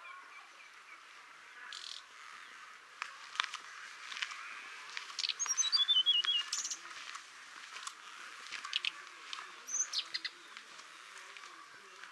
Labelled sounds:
Blue-throated Blue Flycatcher (Cyornis rubeculoides)
- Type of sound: song